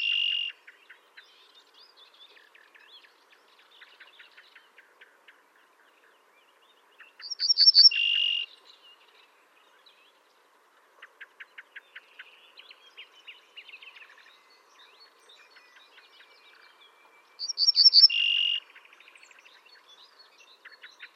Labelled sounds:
Ortolan Bunting (Emberiza hortulana)
- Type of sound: song